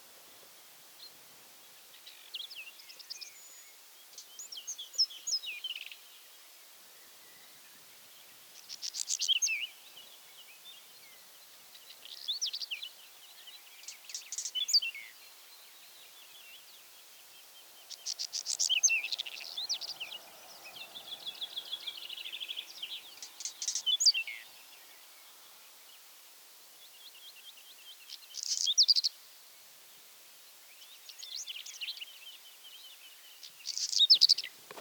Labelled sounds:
Whinchat (Saxicola rubetra)
- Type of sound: song
- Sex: male
- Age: adult
- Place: Arrondissement de Lons-le-Saunier (near Arsure-Arsurette), Jura, Bourgogne-Franche-Comté, France
- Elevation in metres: 950
- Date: 2023-06-08
- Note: SNR 37dB (ISO/ITU) High-pass filter (1,5kHz/12dB), amplification (5dB)